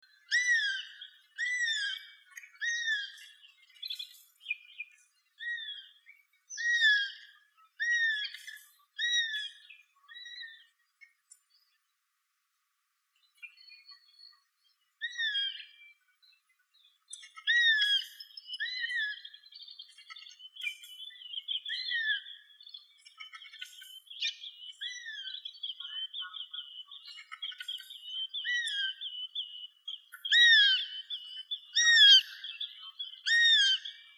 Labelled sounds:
Western Marsh Harrier (Circus aeruginosus)
- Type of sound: call, flight call
- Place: Shrigao, Bicholim, North Goa, Goa, India
- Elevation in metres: 0
- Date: 2014-02-05 10:22